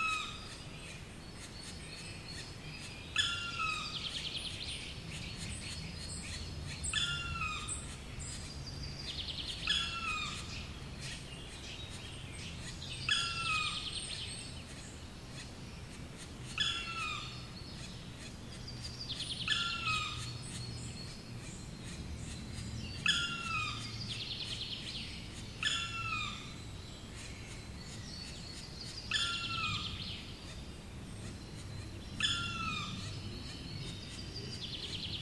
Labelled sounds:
Black Woodpecker (Dryocopus martius)